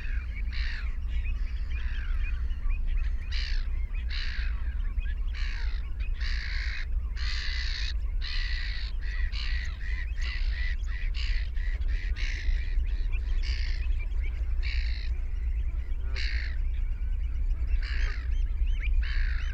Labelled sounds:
Black-headed Gull (Chroicocephalus ridibundus)